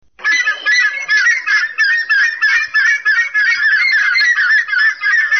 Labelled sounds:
Red-naped Ibis (Pseudibis papillosa)
- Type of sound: Communication
- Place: Sangli, Maharashtra, India
- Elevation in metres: 546
- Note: Bird emits this call almost every day during breeding season frequency rises